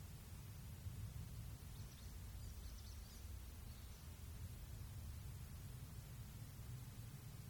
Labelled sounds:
Barn Swallow (Hirundo rustica)
- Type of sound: call, flight call
- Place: Uelzen (near Eimke), Niedersachsen, Germany
- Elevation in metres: 100
- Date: 2021-09-02 07:31